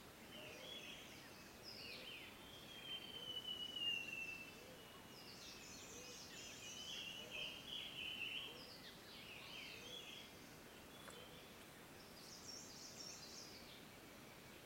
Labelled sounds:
Barred Cuckoo-Dove (Macropygia unchall)
- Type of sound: call
- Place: Dzuleke, Kohima, Nagaland, India
- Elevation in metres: 1900
- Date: 2016-05-18 08:00